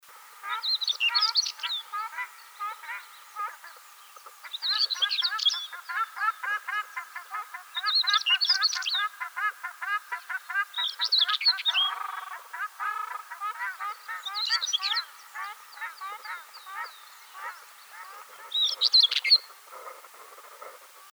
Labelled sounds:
Siberian Stonechat (Saxicola maurus)
- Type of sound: song
- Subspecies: maurus
- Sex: male
- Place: Erdene, Ulaanbaatar (approx location), Mongolia
- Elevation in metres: 2000
- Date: 2019-05-21 06:40
- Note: [subspecies ID based on range] Based on location, this could potentially be Stejneger's. This is approximately where their ranges meet according to the XC map